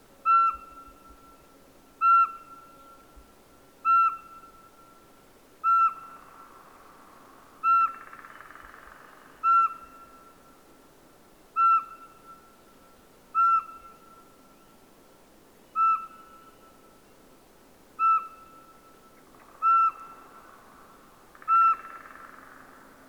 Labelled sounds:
Eurasian Pygmy Owl (Glaucidium passerinum)
- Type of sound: song